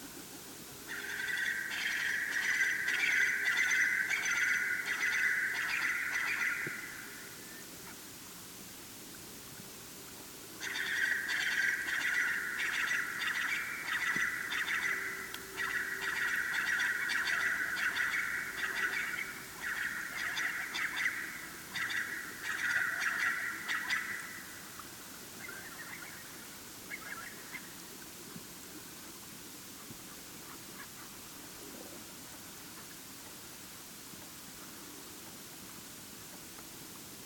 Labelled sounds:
Eurasian Curlew (Numenius arquata)
- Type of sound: alarm call
- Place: Courtils, Manche, Normandy, France
- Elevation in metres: 0
- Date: 2021-02-21 20:00